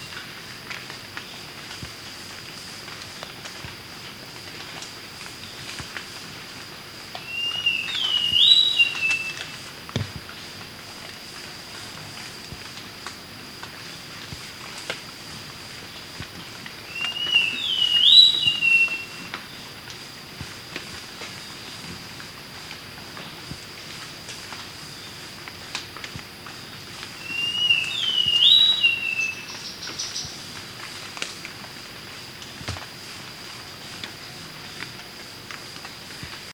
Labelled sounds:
Foothill Schiffornis (Schiffornis aenea)
- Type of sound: song